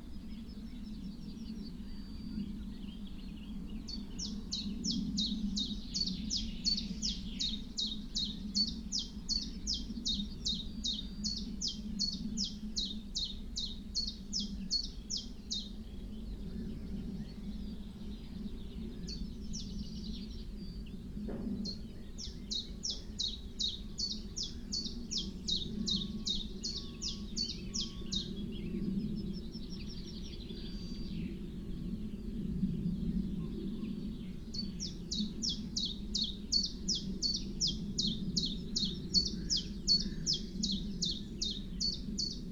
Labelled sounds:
Carrion Crow (Corvus corone)